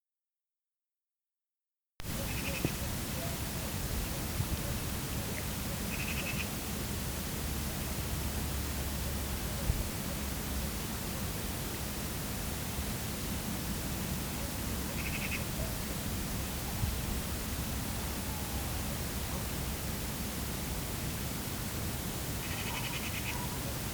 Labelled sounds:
Eurasian Magpie (Pica pica)
- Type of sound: alarm call, call
- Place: Cabanas de Tavira (near Cabanas), Tavira, Faro, Portugal
- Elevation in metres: 0
- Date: 2018-09-12 19:13